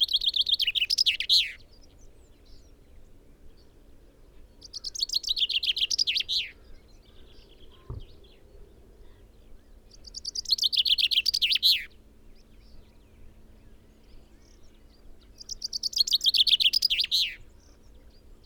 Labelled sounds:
Common Chaffinch (Fringilla coelebs)
- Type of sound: song